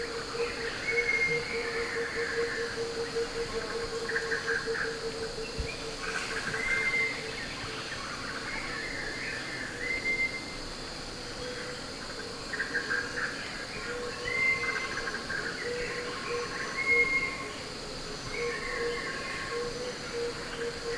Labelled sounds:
Tanzanian Illadopsis (Illadopsis distans)
- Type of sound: call, song
- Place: Unguja Ukuu (western part of Jozani NP_rarely visited_includes birds from just outside the forest), Tanzania
- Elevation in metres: 40
- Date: 2021-02-01 06:47